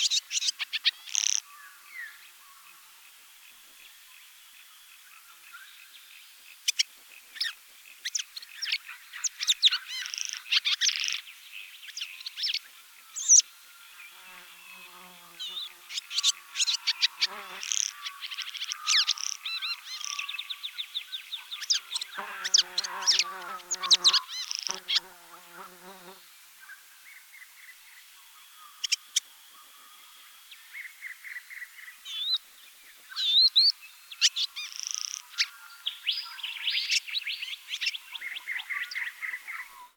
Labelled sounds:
Welcome Swallow (Hirundo neoxena)